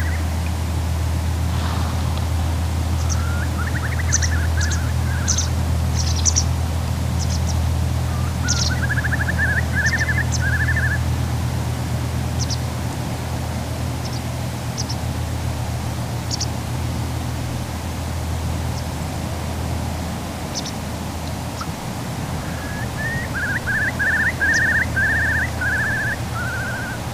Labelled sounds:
White Wagtail (Motacilla alba)
- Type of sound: flight call
- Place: Ireland (near Ballyvoge), Cork, County Cork, Ireland
- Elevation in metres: 50
- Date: 2021-08-23 07:00